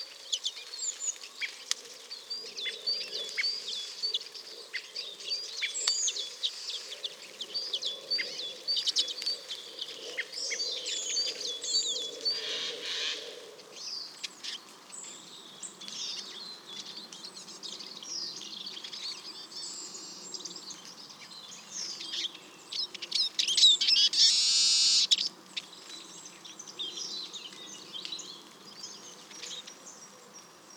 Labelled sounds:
Lesser Redpoll (Acanthis cabaret)